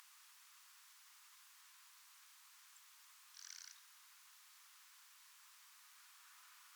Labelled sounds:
Mistle Thrush (Turdus viscivorus)
- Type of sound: nocturnal flight call
- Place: Osona (near Prats de Lluçanès), Barcelona, Catalunya, Spain
- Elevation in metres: 700
- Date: 2021-03-05 05:38